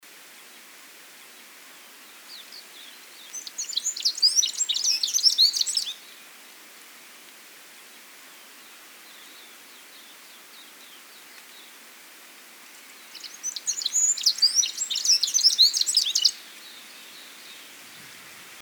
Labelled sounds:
Cape Canary (Serinus canicollis)
- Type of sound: song
- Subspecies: canicollis
- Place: Kwaa ttu camp, Swartland Local Municipality, West Coast DC, Western Cape, South Africa
- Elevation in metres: 80
- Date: 2019-10-20 12:10